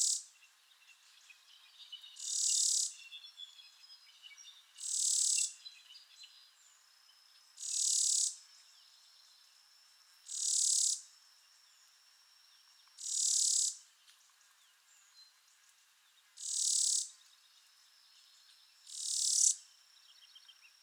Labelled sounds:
Crescent-chested Warbler (Oreothlypis superciliosa)
- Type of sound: song